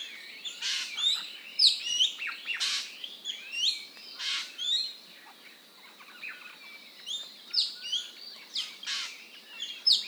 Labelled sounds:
Hair-crested Drongo (Dicrurus hottentottus)
- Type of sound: song